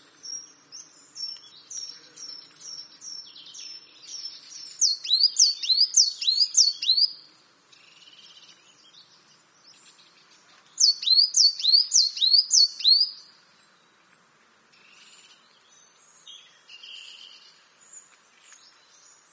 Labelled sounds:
Coal Tit (Periparus ater)
- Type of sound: song